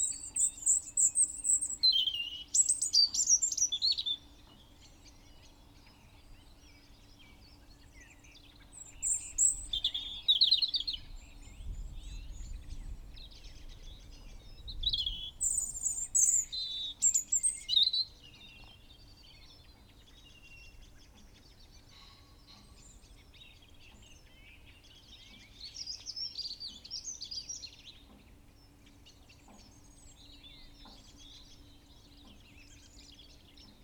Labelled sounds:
European Robin (Erithacus rubecula)
- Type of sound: song